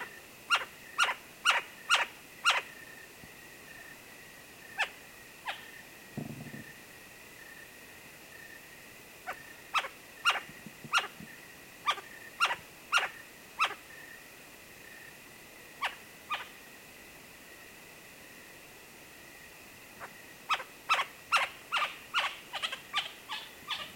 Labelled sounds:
Western Screech Owl (Megascops kennicottii)
- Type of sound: alarm call